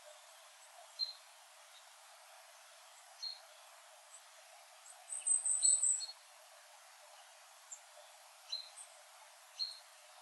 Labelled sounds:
Goldcrest (Regulus regulus)
- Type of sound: call